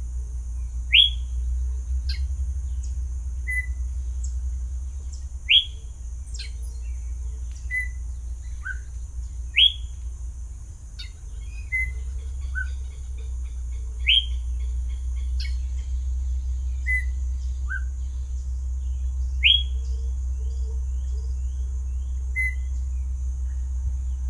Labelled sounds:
Black-striped Sparrow (Arremonops conirostris)
- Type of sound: song